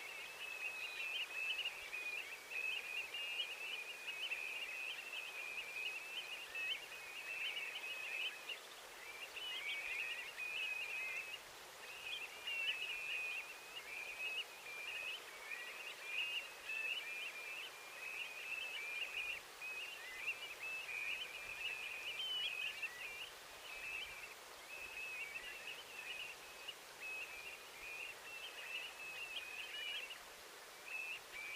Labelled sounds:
Common Ringed Plover (Charadrius hiaticula)